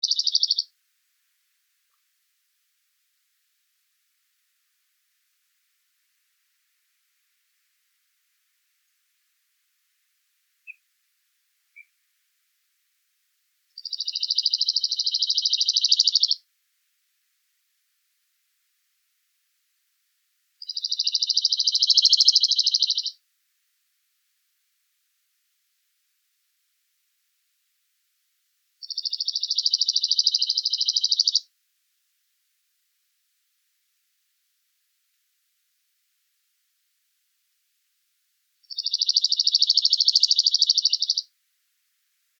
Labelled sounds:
Chipping Sparrow (Spizella passerina)
- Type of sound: song
- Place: Opal City, Crooked River National Grasslands, Jefferson County, Oregon, United States
- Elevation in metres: 950
- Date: 2018-06-09 14:07